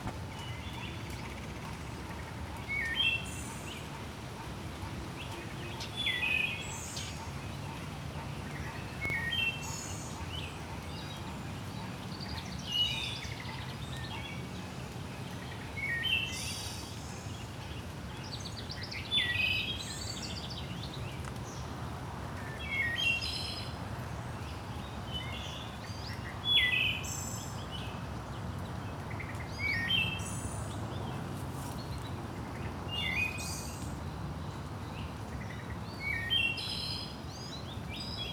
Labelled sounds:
Wood Thrush (Hylocichla mustelina)
- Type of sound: song
- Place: 4 (near Shreveport), Caddo Parish, Louisiana, United States
- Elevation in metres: 50
- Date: 2015-04-25 06:41